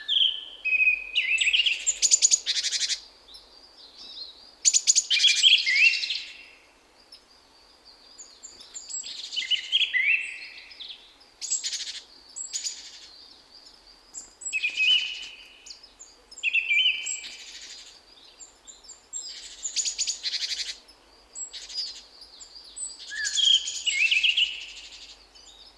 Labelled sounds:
Song Thrush (Turdus philomelos)
- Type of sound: song